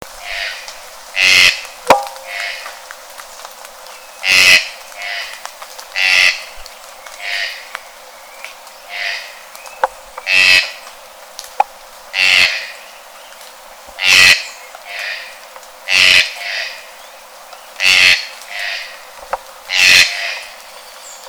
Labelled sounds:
Green-billed Toucan (Ramphastos dicolorus)
- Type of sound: song
- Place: São Miguel Arcanjo, São Paulo, Brazil
- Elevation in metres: 800
- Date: 2017-10-25 07:00
- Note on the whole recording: FCF2337 - Fonoteca Casa da Floresta